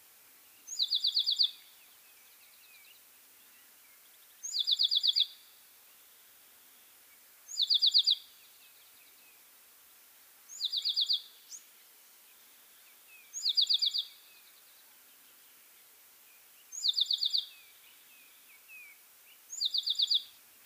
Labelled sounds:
Bewick's Wren (Thryomanes bewickii)
- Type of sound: song